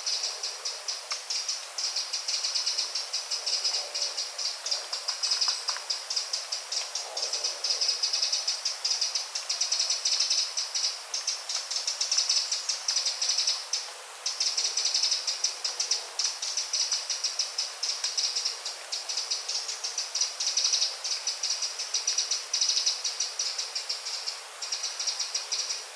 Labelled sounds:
Eurasian Wren (Troglodytes troglodytes)
- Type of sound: alarm call